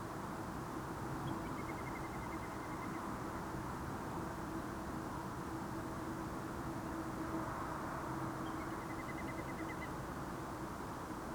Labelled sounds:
Little Grebe (Tachybaptus ruficollis)
- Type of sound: nocturnal flight call
- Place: Forêt de Sénart (near Draveil), Essonne, Île-de-France, France
- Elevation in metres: 90
- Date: 2018-05-04 04:17